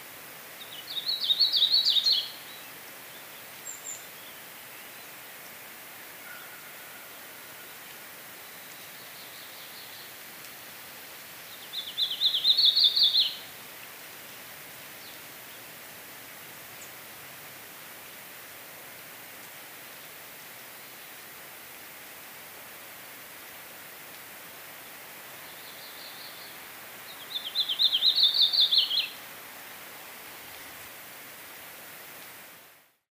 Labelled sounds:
Painted Whitestart (Myioborus pictus)
- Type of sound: song